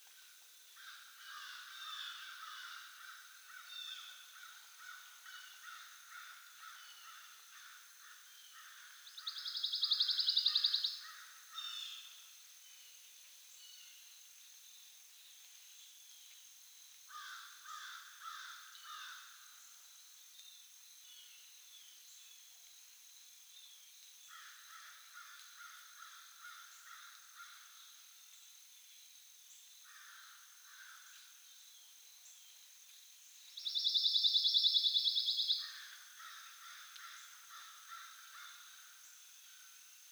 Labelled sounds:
Pine Warbler (Setophaga pinus)
- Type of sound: song